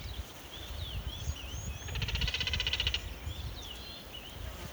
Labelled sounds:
Dwarf Bittern (Ixobrychus sturmii)
- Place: D424 Rd, uMkhanyakude District Municipality, KwaZulu-Natal, South Africa
- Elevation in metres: 40
- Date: 2023-04-10 10:00